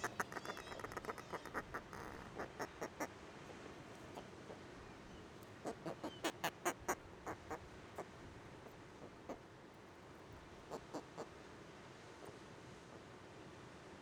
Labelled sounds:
Northern Fulmar (Fulmarus glacialis)
- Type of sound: call